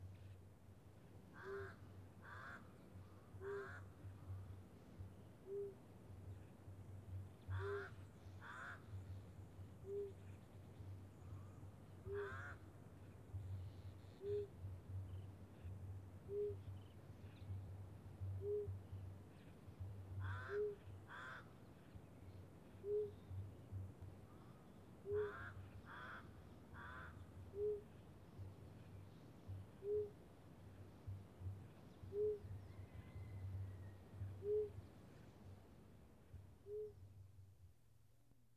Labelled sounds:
Streaky-breasted Flufftail (Sarothrura boehmi)
- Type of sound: song
- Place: Monavale Vlei, Harare, Zimbabwe
- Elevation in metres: 1500
- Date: 1978-01-08 08:00